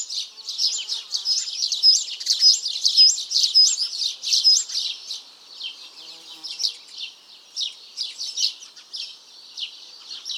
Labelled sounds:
Spanish Sparrow (Passer hispaniolensis)